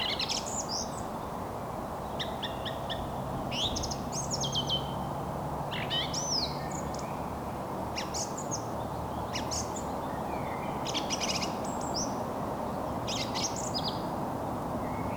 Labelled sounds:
Song Thrush (Turdus philomelos)
- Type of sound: song